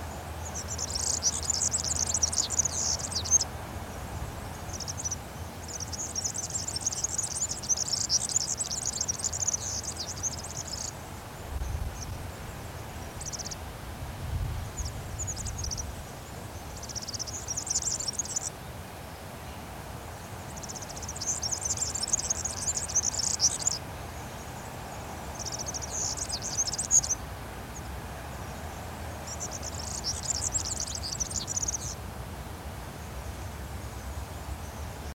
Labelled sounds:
European Serin (Serinus serinus)
- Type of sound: song